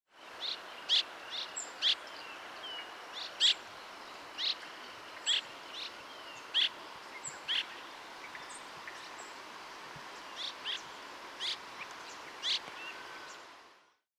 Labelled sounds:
Red-rumped Swallow (Cecropis daurica)
- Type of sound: call
- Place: Magamba forest reserve, Tanga, Tanzania
- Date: 2019-11-01 18:00